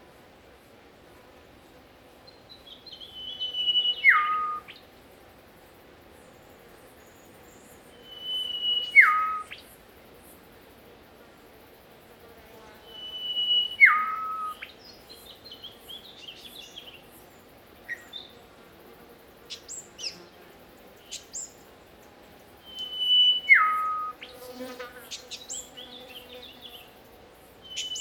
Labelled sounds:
Olive Whistler (Pachycephala olivacea)
- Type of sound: song